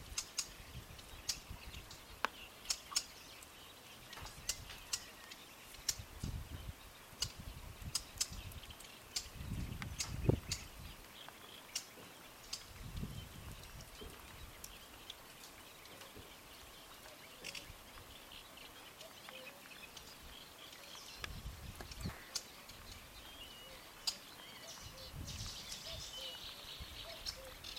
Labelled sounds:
Sedge Warbler (Acrocephalus schoenobaenus)
- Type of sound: call